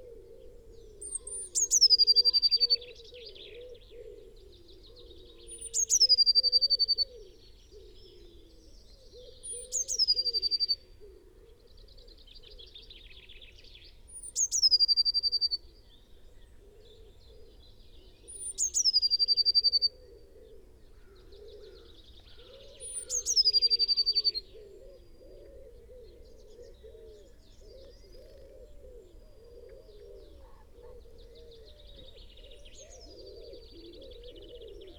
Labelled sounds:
Eurasian Blue Tit (Cyanistes caeruleus)
- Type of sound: song